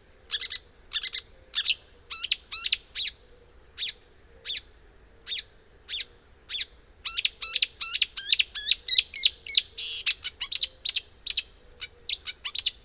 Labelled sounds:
Marsh Warbler (Acrocephalus palustris)
- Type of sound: song